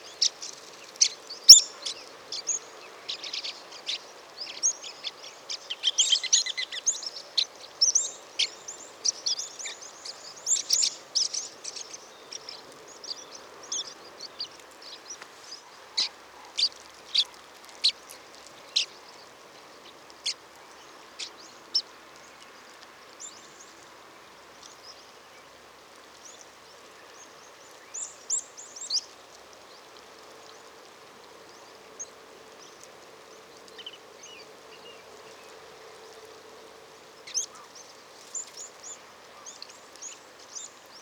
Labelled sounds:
European Rock Pipit (Anthus petrosus)
- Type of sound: call, social calls
- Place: Île-de-Sein, Finistère, Bretagne, France
- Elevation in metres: 0
- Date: 2020-08-31 07:00